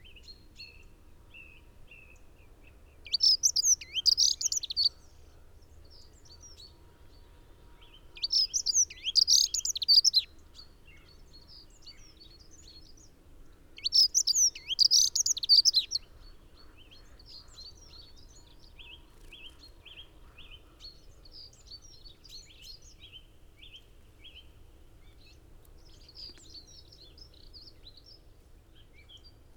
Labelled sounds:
Dunnock (Prunella modularis)
- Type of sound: song